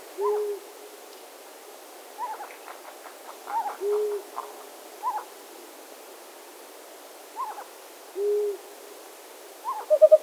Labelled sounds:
Western Screech Owl (Megascops kennicottii)
- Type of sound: song